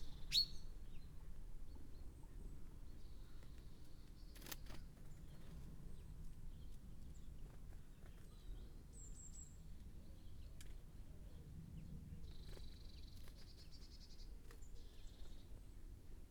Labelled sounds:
Common Chaffinch (Fringilla coelebs)